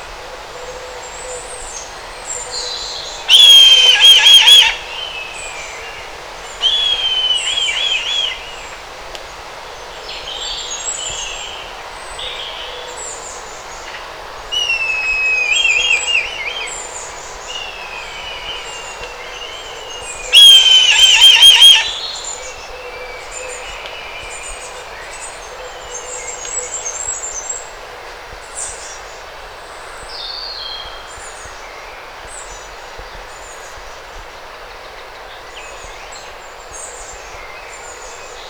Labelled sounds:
Red Kite (Milvus milvus)
- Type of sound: call